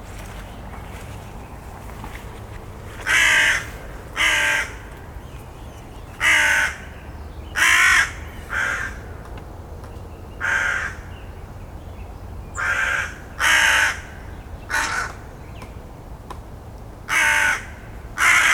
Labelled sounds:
Hooded Crow (Corvus cornix)
- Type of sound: alarm call